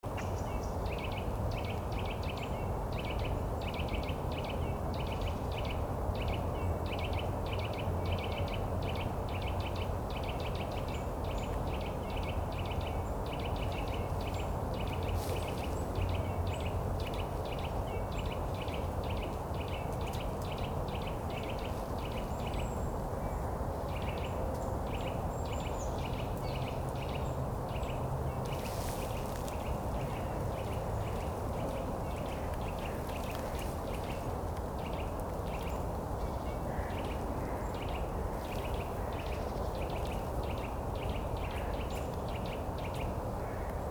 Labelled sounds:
Eurasian Nuthatch (Sitta europaea)
- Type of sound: call
- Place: Cheboksary, gorod Cheboksary, Республика Чувашская - Чувашия, Russian Federation
- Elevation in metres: 190
- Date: 2013-10-18 09:00